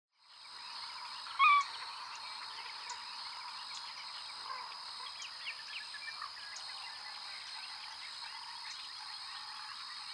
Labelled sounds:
Sora (Porzana carolina)
- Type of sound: call
- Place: Orlando Wetlands, Christmas, Orange County, Florida, United States
- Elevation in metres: 0
- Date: 2014-03-16 08:09
- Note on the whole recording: in marsh cattails, two calling Sora